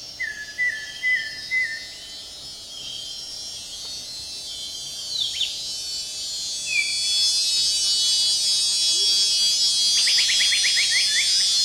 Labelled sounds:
Lawrence's Thrush (Turdus lawrencii)